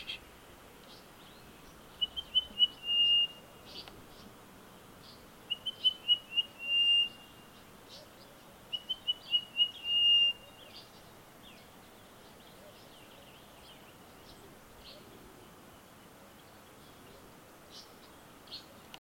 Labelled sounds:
Orange-breasted Bushshrike (Chlorophoneus sulfureopectus)
- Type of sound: song
- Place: Grahamstown, Amatole, Eastern Cape, South Africa
- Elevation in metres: 90
- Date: 2014-10-27 11:00
- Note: Bird seen singing from a small tree